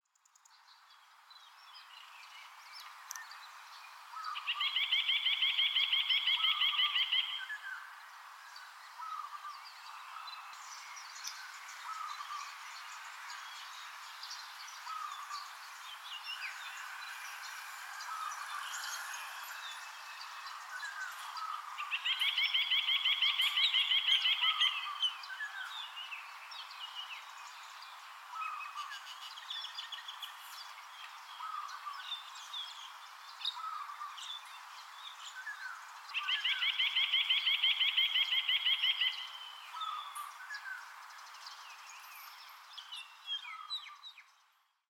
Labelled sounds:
Pied Triller (Lalage nigra)
- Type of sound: song
- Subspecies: striga
- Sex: male
- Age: adult
- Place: Kota Damansara, Selangor, Malaysia
- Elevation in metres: 40
- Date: 2023-04-21 08:30